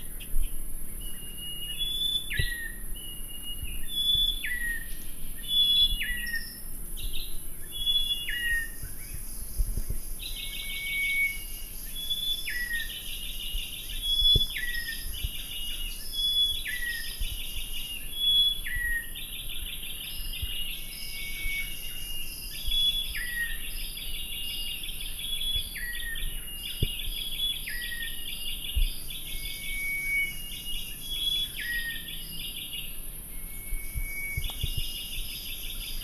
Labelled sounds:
Rubeho Warbler (Scepomycter rubehoensis)
- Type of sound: song
- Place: Ukaguru Mts., Tanzania
- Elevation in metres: 950
- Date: 2015-11-19 07:00